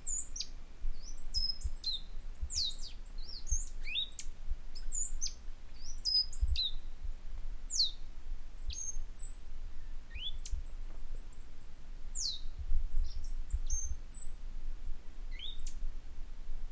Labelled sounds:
Grey-browed Brushfinch (Arremon assimilis)
- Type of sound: song